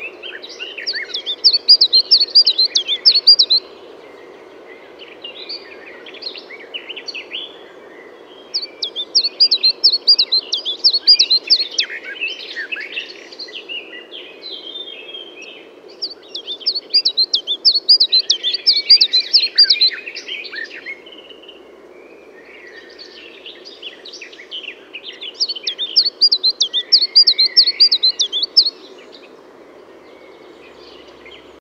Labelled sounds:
Common Chiffchaff (Phylloscopus collybita)
- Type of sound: song